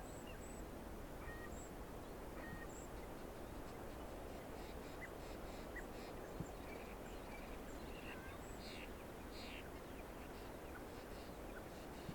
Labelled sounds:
Common Starling (Sturnus vulgaris)